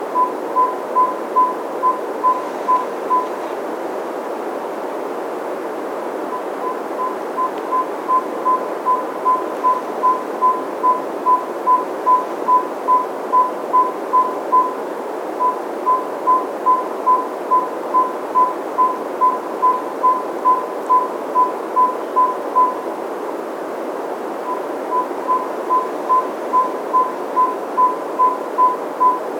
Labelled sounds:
Northern Saw-whet Owl (Aegolius acadicus)
- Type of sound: song